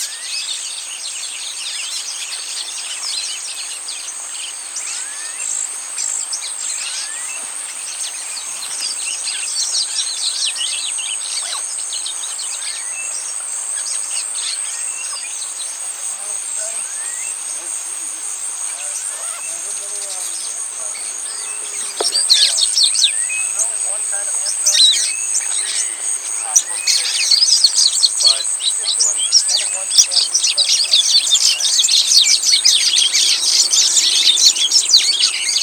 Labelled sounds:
Double-collared Seedeater (Sporophila caerulescens)
- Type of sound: song